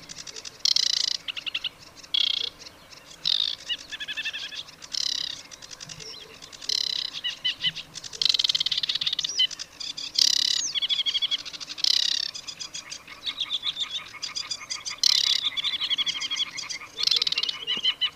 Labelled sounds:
Aquatic Warbler (Acrocephalus paludicola)
- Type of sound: song